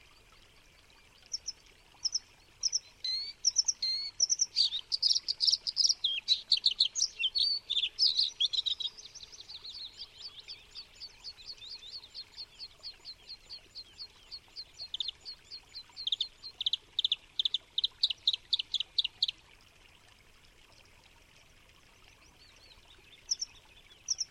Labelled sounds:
Bluethroat (Luscinia svecica)
- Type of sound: song